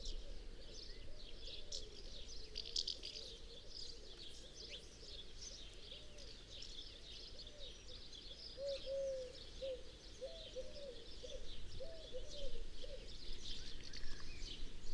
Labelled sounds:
Common House Martin (Delichon urbicum)
- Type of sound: call, flight call
- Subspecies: urbicum
- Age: adult
- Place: Ryedale District (near Helperthorpe), North Yorkshire, England, United Kingdom
- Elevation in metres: 80
- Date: 2023-06-18 08:10
- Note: House martin call ... not edited ... background noise